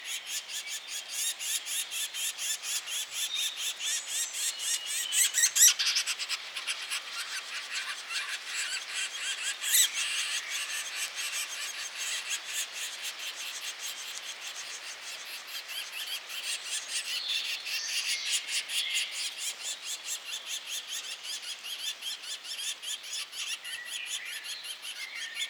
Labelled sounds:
Middle Spotted Woodpecker (Dendrocoptes medius)
- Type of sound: begging call
- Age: nestling
- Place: Le Val-Larrey, Côte-d'Or, Bourgogne-Franche-Comté, France
- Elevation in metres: 340
- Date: 2021-06-07 15:00
- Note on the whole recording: adults observed for feeding